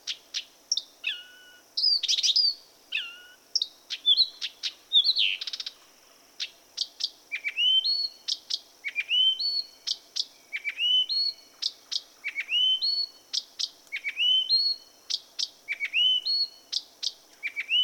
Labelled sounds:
Blyth's Reed Warbler (Acrocephalus dumetorum)